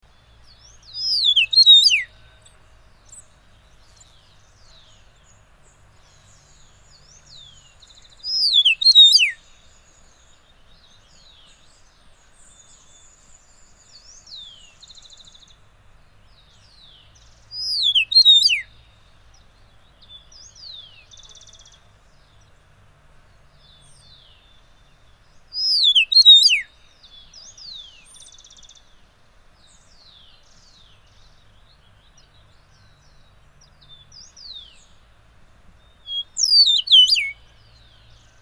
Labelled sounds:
Eastern Meadowlark (Sturnella magna)
- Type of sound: song
- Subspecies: meridionalis
- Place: Laguna de Pedro Palo, Cundinamarca, Colombia
- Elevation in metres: 1900
- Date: 2011-06-05 08:00